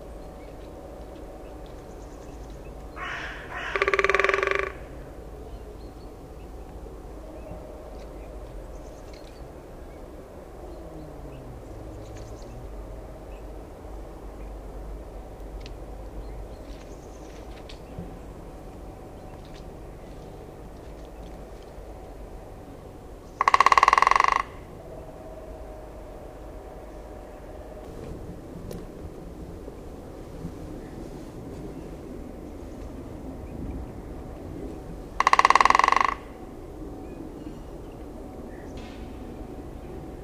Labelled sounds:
Great Spotted Woodpecker (Dendrocopos major)
- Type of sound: drumming